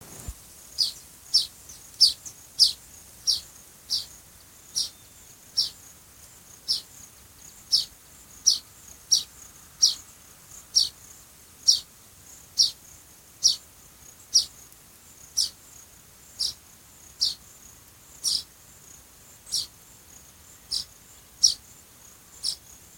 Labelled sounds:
Streaked Weaver (Ploceus manyar)
- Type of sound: begging call, call
- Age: nestling
- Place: Chennai, Kanchipuram, Tamil Nadu, India
- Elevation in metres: 10
- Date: 2020-10-02 10:00